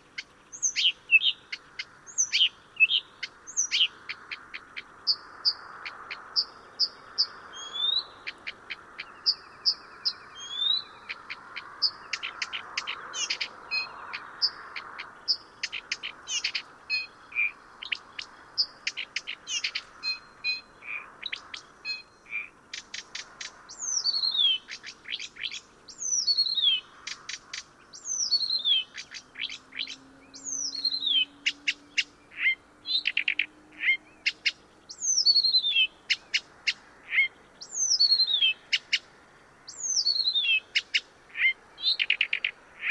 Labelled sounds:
Blyth's Reed Warbler (Acrocephalus dumetorum)